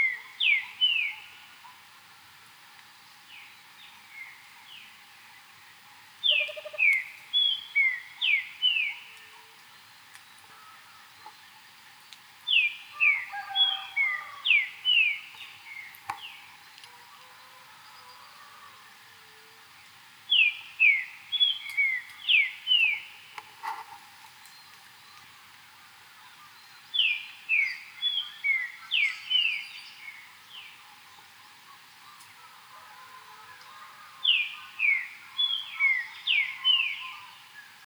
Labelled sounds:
Green-winged Saltator (Saltator similis)